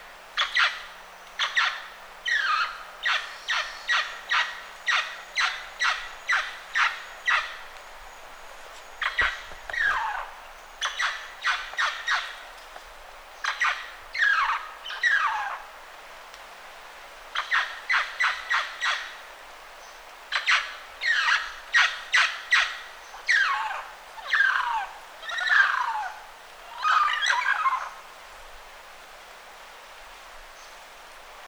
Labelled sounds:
Northern Mealy Amazon (Amazona guatemalae)
- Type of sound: call